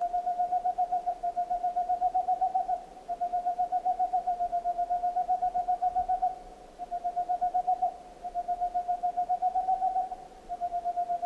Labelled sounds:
Boreal Owl (Aegolius funereus)